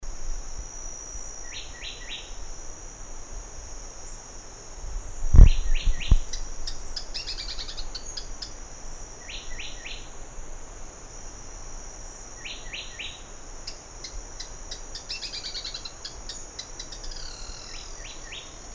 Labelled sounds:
Black-and-white Tody-Flycatcher (Poecilotriccus capitalis)
- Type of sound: song
- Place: Nuevo Mundo, Resguardo Indígena Jardín de la Sierra, Orito, Putumayo, Colombia
- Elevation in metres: 710
- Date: 2016-05-21 09:00